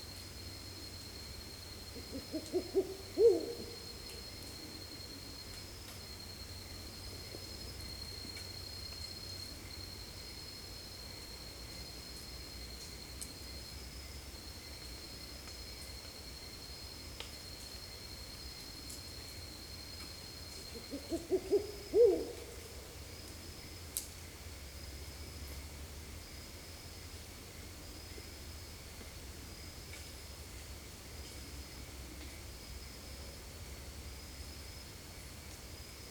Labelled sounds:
Black-banded Owl (Strix huhula)